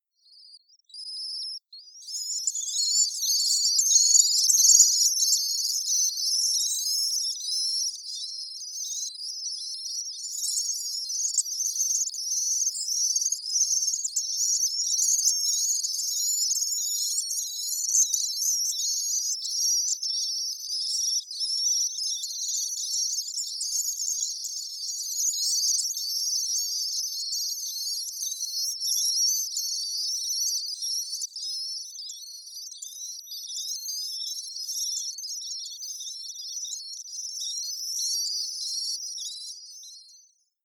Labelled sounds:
Common Swift (Apus apus)
- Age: juvenile
- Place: Duisburg, Ruhrgebiet, Nordrhein-Westfalen, Germany
- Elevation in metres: 30
- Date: 2016-07-03 17:29